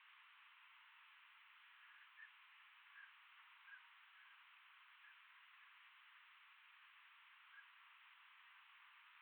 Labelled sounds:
Northern Pintail (Anas acuta)
- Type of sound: nocturnal flight call
- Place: Nijmegen, Nijmegen, Gelderland, Netherlands
- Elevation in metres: 30
- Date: 2021-03-24 02:25